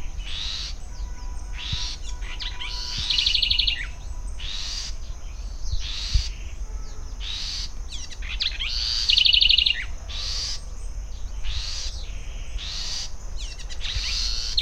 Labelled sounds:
House Wren (Troglodytes aedon)